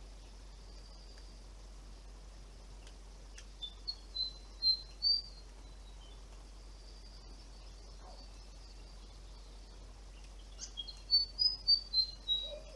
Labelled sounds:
White-throated Fantail (Rhipidura albicollis)
- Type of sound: song